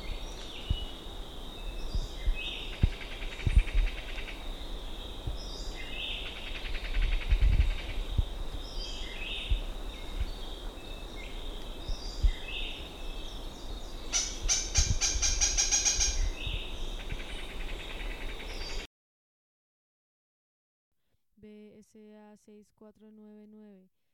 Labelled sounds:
Lineated Foliage-gleaner (Syndactyla subalaris)